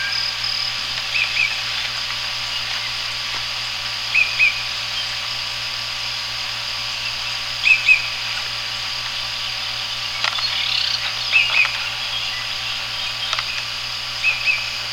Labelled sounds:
Hooded Grosbeak (Hesperiphona abeillei)
- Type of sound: call
- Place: Tamaulipas, Rancho del Cielo, Mexico
- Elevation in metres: 1280
- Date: 1983-06-07